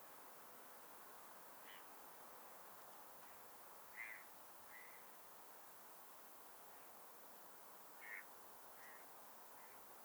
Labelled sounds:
Black-headed Gull (Chroicocephalus ridibundus)
- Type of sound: nocturnal flight call
- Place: Arrondissement Brugge (near Brugge), West-Vlaanderen, Vlaams Gewest, Belgium
- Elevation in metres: 10
- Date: 2024-04-13 22:30
- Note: Gadwall (Mareca strepera)??